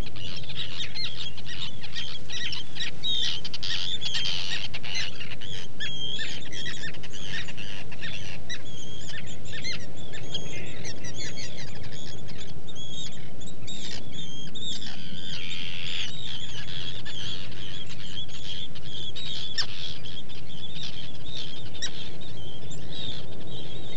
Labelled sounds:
Arctic Tern (Sterna paradisaea)
- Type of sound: flight call